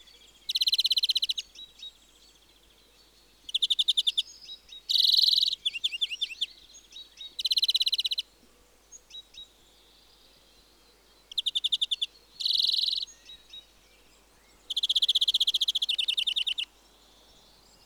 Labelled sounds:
European Greenfinch (Chloris chloris)
- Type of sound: song